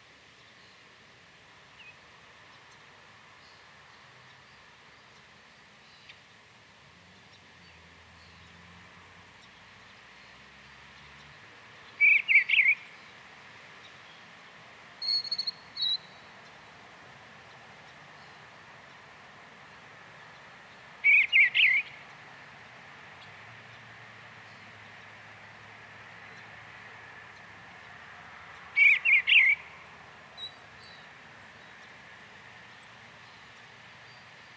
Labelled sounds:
Eastern Bluebird (Sialia sialis)
- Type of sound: song